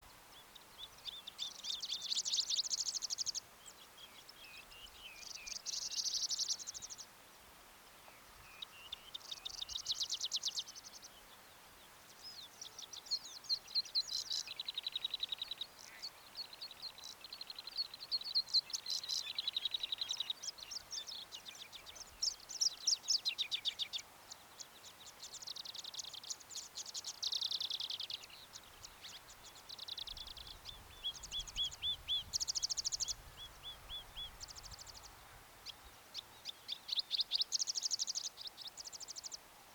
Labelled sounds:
Singing Bush Lark (Mirafra cantillans)
- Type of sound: song
- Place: Al Husayni, Sabyaa, Jazan, Saudi Arabia
- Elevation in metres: 60
- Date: 2021-05-15 06:30